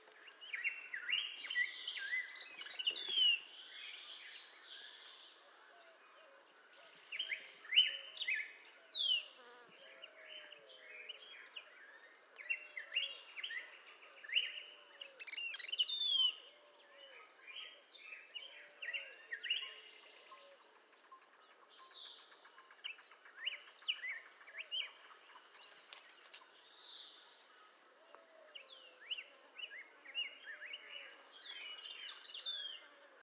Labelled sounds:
Rose-throated Becard (Pachyramphus aglaiae)
- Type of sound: call